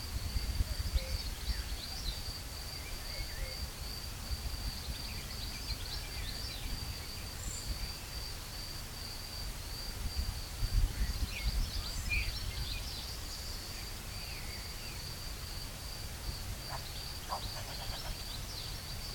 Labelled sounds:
Common Cuckoo (Cuculus canorus)
- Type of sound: song